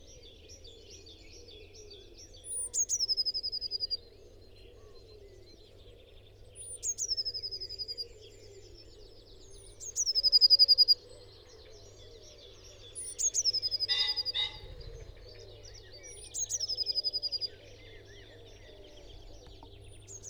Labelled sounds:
Eurasian Blue Tit (Cyanistes caeruleus)
- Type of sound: song
- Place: Ryedale District (near Helperthorpe), North Yorkshire, England, United Kingdom
- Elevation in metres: 80
- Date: 2016-04-20 05:41